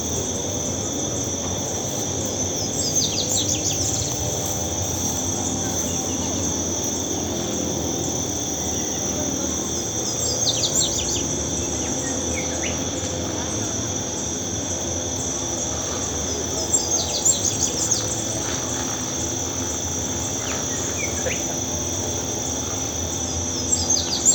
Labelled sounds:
Yellow-bellied Seedeater (Sporophila nigricollis)